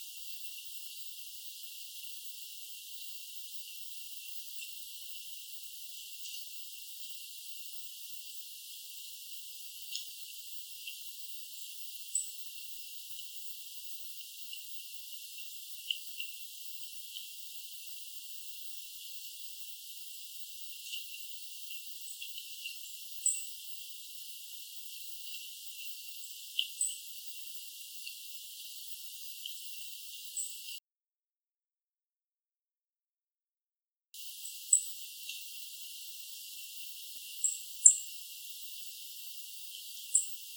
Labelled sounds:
Song Thrush (Turdus philomelos)
- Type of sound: call